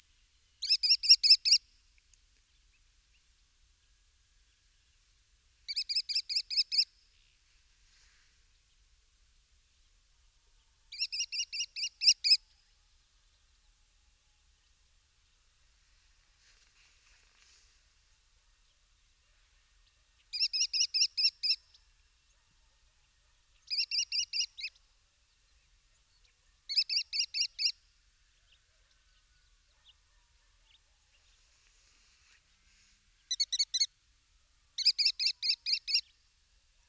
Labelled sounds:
American Kestrel (Falco sparverius)
- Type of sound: call
- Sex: male
- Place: Toluca de Lerdo, Toluca, Estado de México, Mexico
- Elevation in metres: 2700
- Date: 2020-10-29 08:00